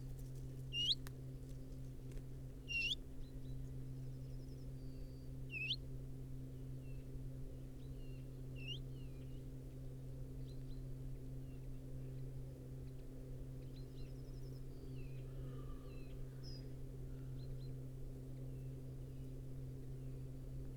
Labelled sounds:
Willow Warbler (Phylloscopus trochilus)
- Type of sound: call
- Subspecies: trochilus
- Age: adult
- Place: Ryedale District, (near Weaverthorpe), North Yorkshire, England, United Kingdom
- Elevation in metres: 90
- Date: 2020-08-08 07:04
- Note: Willow warbler call ... dpa 4060s in a parabolic to MixPre3 ... not edited ... background noise